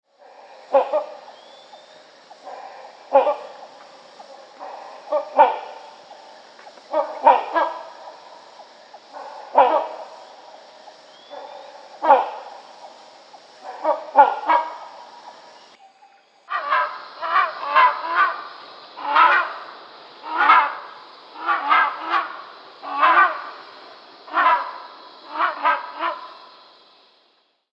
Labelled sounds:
Rhinoceros Hornbill (Buceros rhinoceros)
- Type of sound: call
- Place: Bala, Thailand
- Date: 2003-07-25